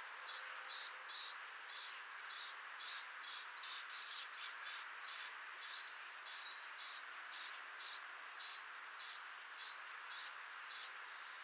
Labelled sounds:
Common Cuckoo (Cuculus canorus)
- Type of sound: begging call